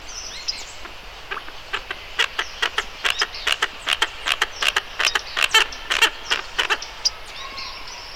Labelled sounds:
American Coot (Fulica americana)
- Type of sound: call
- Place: Yacambu NP, Lara, Venezuela
- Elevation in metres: 1300
- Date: 1997-03-08 12:00
- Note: ID certainty 100%. (Archiv. tape 54 side B track 22 seq. A)